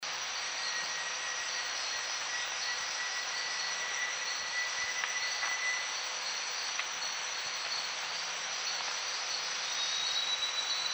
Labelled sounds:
Southern Nightingale-Wren (Microcerculus marginatus)
- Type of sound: song
- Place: Sajta, Cochabamba, Bolivia
- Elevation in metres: 240
- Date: 1991-12-02 08:10